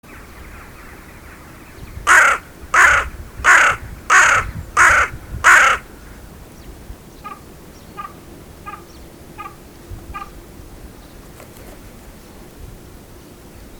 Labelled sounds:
Hooded Crow (Corvus cornix)
- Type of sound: call, song
- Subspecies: cornix
- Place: Cheboksary, gorod Cheboksary, Республика Чувашская - Чувашия, Russian Federation
- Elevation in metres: 190
- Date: 2015-03-15 11:30